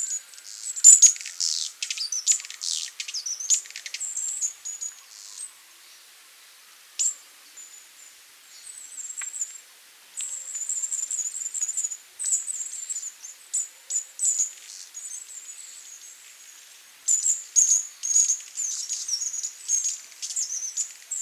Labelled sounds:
Green-backed Firecrown (Sephanoides sephaniodes)
- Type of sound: call